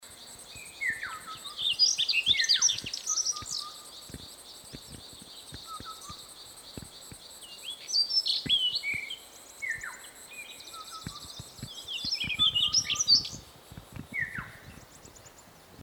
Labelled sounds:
Daurian Redstart (Phoenicurus auroreus)
- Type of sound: song
- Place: Near Haba Cun, Yunnan, China
- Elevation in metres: 2900
- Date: 2008-06-07 10:55
- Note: My notes say "near Haba village"